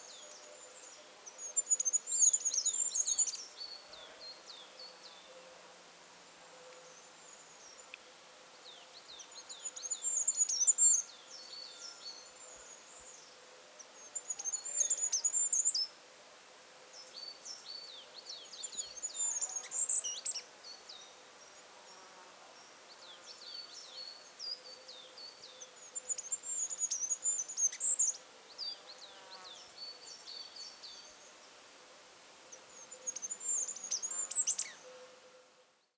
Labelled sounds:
Goldcrest (Regulus regulus)
- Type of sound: song